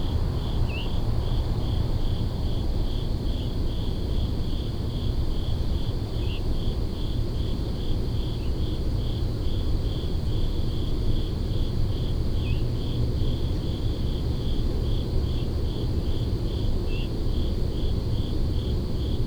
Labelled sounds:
Veery (Catharus fuscescens)
- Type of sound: nocturnal flight call
- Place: Elkins Park, PA, United States
- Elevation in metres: 60
- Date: 2023-09-15 04:33